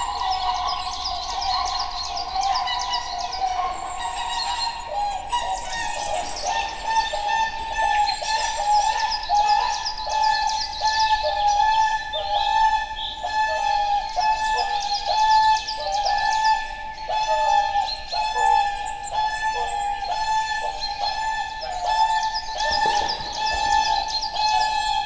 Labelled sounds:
Whooper Swan (Cygnus cygnus)